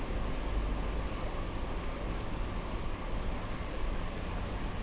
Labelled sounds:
European Robin (Erithacus rubecula)
- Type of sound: flight call, nocturnal flight call
- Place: Great Britain (near Winchester), Hampshire, England, United Kingdom
- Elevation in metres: 40
- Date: 2020-05-25 03:04
- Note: I believe this is a Robin, higher pitched than Spotted Flycatcher